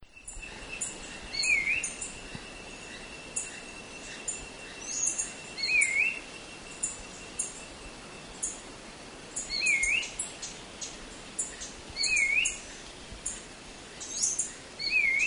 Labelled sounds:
Clay-colored Thrush (Turdus grayi)
- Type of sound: call
- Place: Reserva El Jaguar, Jinotega, Nicaragua
- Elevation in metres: 1300
- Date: 2014-02-17 17:30